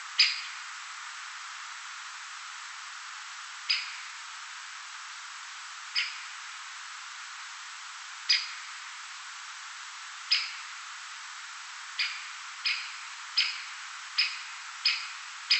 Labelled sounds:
Great Spotted Woodpecker (Dendrocopos major)
- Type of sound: call